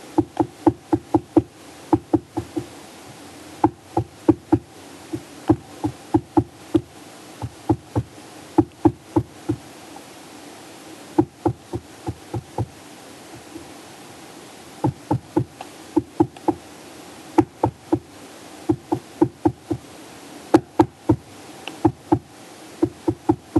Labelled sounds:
Black Woodpecker (Dryocopus martius)
- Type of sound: drumming